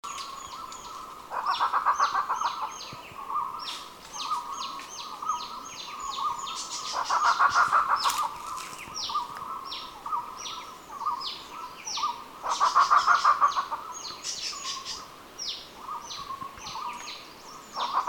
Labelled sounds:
Grey Peacock-Pheasant (Polyplectron bicalcaratum)
- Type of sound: call
- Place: Chong Yen, Mae Wong NP, Thailand
- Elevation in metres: 1340
- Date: 2014-03-07 08:30
- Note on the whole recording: On slope above Umphang Trail, below summit of Chong Yen. Excitement probably due to my presence, up to very close